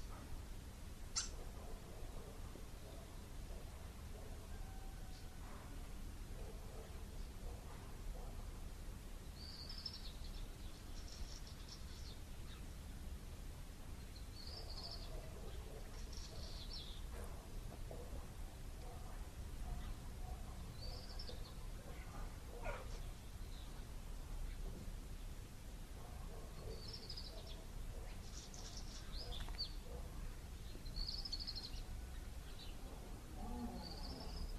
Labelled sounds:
Black Redstart (Phoenicurus ochruros)
- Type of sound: song